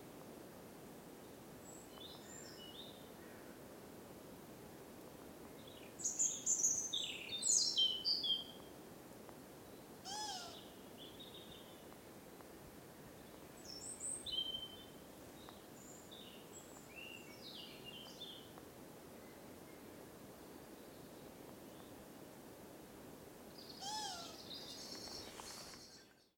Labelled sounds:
Long-eared Owl (Asio otus)
- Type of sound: call